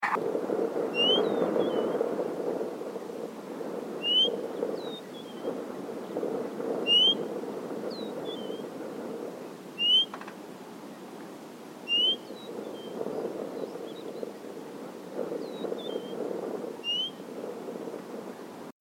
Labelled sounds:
Rufous-naped Lark (Mirafra africana)
- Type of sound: call
- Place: Klerksdorp, Southern DC, North West, South Africa
- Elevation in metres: 1300
- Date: 2018-08-26 06:30
- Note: Microphone noise removed. There was high winds, too much noise to remove. Bird perched on fence